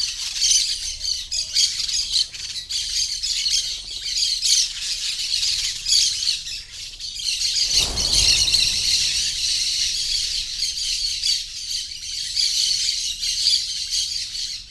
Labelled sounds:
Yellow-chevroned Parakeet (Brotogeris chiriri)
- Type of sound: song